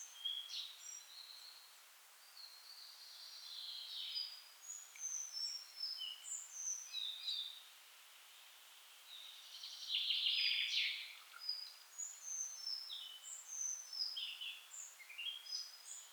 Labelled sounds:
Collared Flycatcher (Ficedula albicollis)
- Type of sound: song